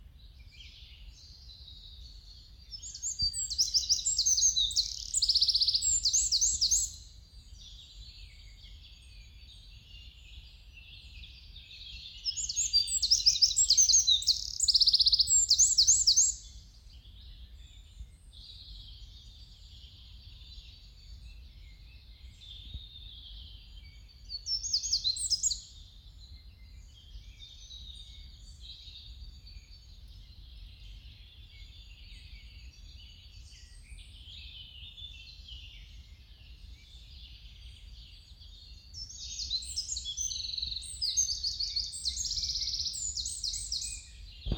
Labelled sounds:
Eurasian Wren (Troglodytes troglodytes)
- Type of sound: song
- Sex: male
- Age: adult
- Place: Soljani, Općina Vrbanja, Vukovar-Srijem County, Croatia
- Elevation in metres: 90
- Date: 2023-04-22 05:50
- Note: mature oak forest